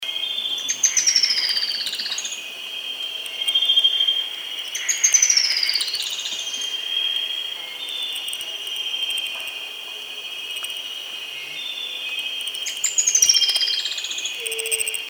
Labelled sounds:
Streak-capped Spinetail (Cranioleuca hellmayri)
- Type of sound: song
- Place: Below RNA El Dorado, Sierra de Santa Marta, Magdalena, Colombia
- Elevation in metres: 1850
- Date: 2012-04-17 08:07
- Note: Montane forest. Single bird, after playback